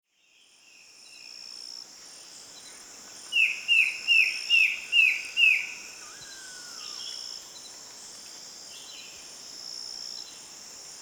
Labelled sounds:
Black-headed Antbird (Percnostola rufifrons)
- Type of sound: song
- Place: Régina, grande Montagne tortue Bélizon, French Guiana
- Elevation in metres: 300
- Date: 2010-09-23